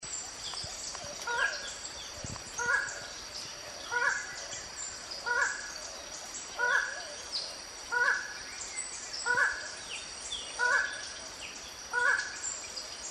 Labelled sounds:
Highland Tinamou (Nothocercus bonapartei)
- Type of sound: song
- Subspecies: plumbeiceps
- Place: Sector Colibrí, Cordillera del Cóndor (Zamora Chinchipe), Ecuador
- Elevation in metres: 1400
- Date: 2012-11-08 06:30
- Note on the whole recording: First documented records of this species in the Cordillera del Cóndor, Ecuador More info - Revista Ecuatoriana de Ornitología